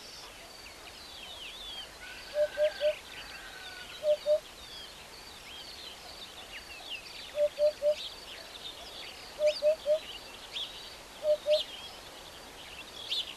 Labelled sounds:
Eurasian Hoopoe (Upupa epops)
- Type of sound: song